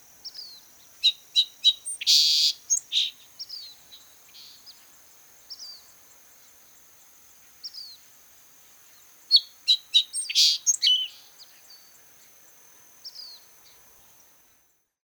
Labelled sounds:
Song Sparrow (Melospiza melodia)
- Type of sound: song